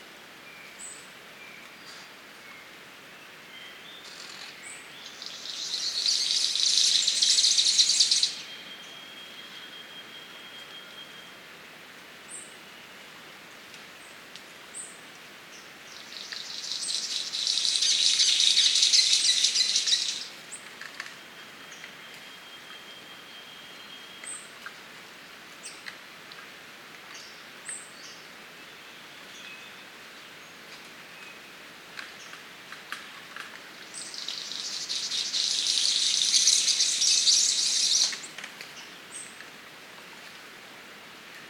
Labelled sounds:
King of Saxony Bird-of-paradise (Pteridophora alberti)